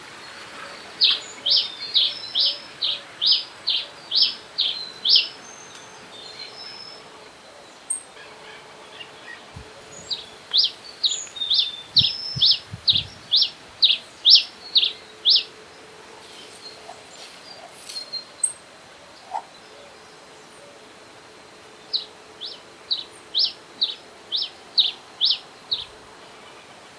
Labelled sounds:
Red Pileated Finch (Coryphospingus cucullatus)
- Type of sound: song
- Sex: male
- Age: adult
- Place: Reserva do Setor Sítio de Recreio Caraíbas-Goiânia, Goiás, Brazil
- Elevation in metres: 750
- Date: 2021-11-29 8:22